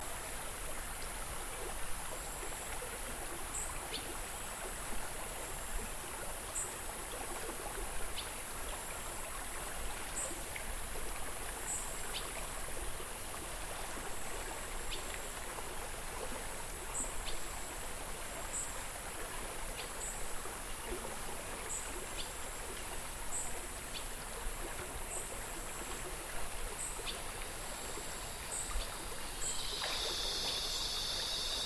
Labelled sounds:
White-bibbed Swallow (Hirundo nigrita)
- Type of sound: call
- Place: Parc National de la Forêt de Taï, Ivory Coast
- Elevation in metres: 130
- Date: 2015-03-05 12:00
- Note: The 'ouit' sound is that of the swallow; the sharp call behind is a begging call of a young Cassin's flycatcher